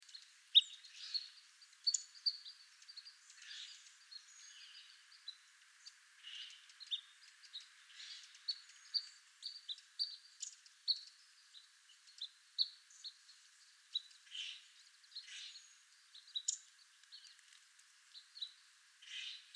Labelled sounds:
Hammond's Flycatcher (Empidonax hammondii)
- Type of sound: call
- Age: adult
- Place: Crest Trail, Chiricahua Mountains, United States
- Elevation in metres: 2600
- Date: 2020-09-07 08:38
- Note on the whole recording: calls from a migrant, providing comparison with Pygmy Nuthatch